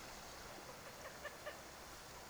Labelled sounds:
Little Bittern (Ixobrychus minutus)
- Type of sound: call
- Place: Hortobágy, Balmazújváros District, Hajdú-Bihar, Hungary
- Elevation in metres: 90
- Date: 2010-09-03 07:00